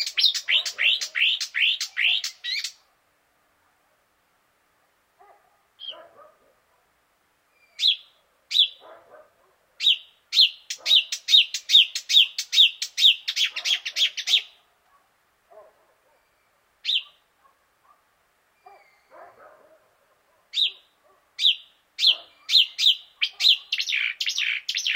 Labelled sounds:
Marsh Warbler (Acrocephalus palustris)
- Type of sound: song